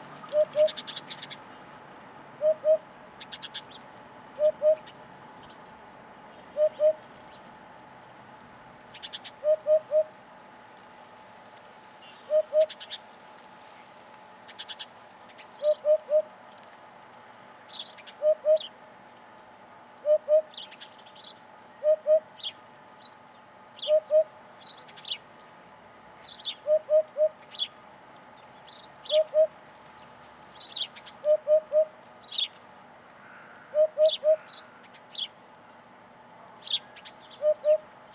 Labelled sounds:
Eurasian Hoopoe (Upupa epops)
- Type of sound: song